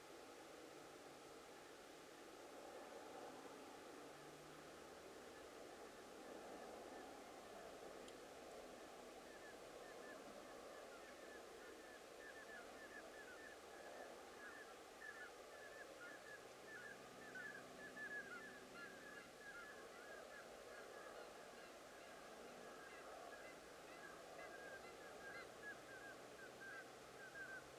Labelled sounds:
Common Scoter (Melanitta nigra)
- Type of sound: nocturnal flight call
- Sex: female, male
- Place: Hov, Uppsala, Uppsala län, Sweden
- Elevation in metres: 30
- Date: 2023-04-22 22:15